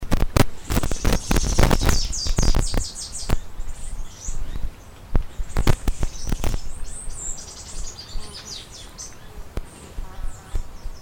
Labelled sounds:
Yellow-headed Brushfinch (Atlapetes flaviceps)
- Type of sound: song
- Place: Apia, Reserva Forestal de AguaBonita (Risaralda), Colombia
- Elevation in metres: 1780
- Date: 2012-07-24 09:44